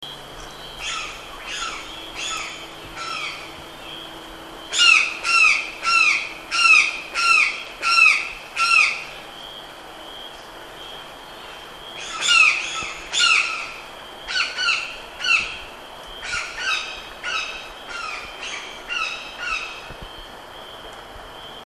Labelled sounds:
Brown Jay (Psilorhinus morio)
- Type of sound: song
- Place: Rancho Naturalista, Costa Rica
- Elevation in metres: 900
- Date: 2004-03-07